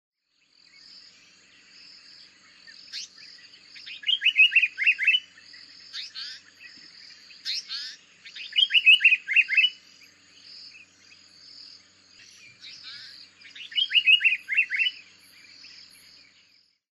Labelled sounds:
African Paradise Flycatcher (Terpsiphone viridis)